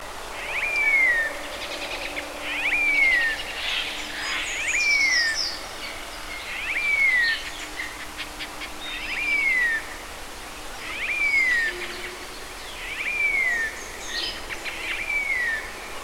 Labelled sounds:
Chestnut-sided Shrike-Vireo (Vireolanius melitophrys)
- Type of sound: song
- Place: Cerro San Felipe (La Cumbre), Oaxaca, Mexico
- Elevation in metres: 2600
- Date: 2001-03-11 09:00
- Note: ID certainty 100%. (Archiv. tape 121 side A track 35 seq. A)